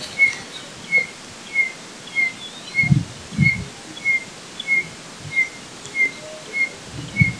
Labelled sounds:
Pririt Batis (Batis pririt)
- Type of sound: call
- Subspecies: affinis
- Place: Bo Karoo, Bo-Karoo, Northern Cape, South Africa
- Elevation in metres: 1100
- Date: 2016-09-23 14:40